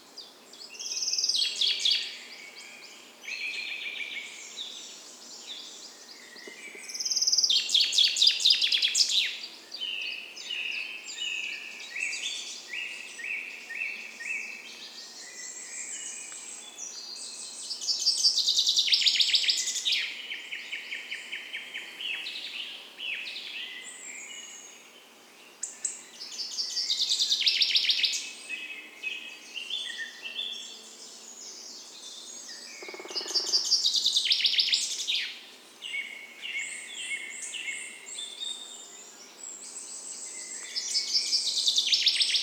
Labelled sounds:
Common Chaffinch (Fringilla coelebs)
- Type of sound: song